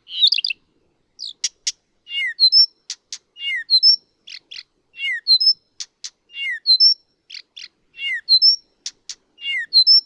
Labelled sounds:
Blyth's Reed Warbler (Acrocephalus dumetorum)
- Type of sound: song